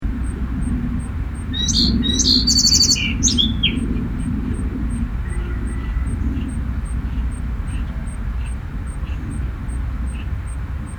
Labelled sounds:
Song Sparrow (Melospiza melodia)
- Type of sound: song
- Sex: male
- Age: adult
- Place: Burlington, Chittenden County, Vermont, United States
- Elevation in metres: 40
- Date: 2020-07-22 15:15
- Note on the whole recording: Perched on fence while singing. Overcast, ~77 degrees F